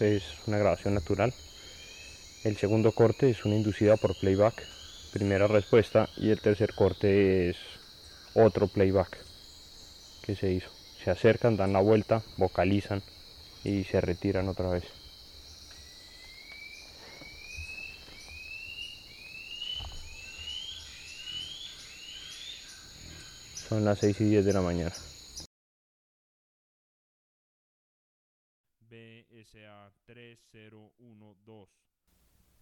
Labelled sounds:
Common Scale-backed Antbird (Willisornis poecilinotus)